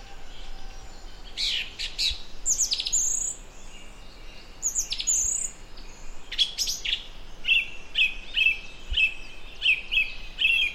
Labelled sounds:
Song Thrush (Turdus philomelos)
- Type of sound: song